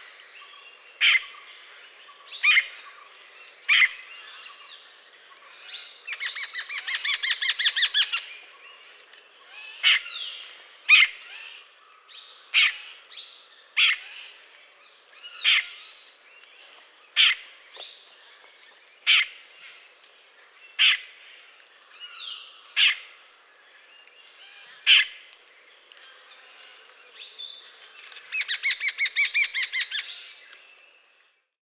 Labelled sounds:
Jungle Babbler (Argya striata)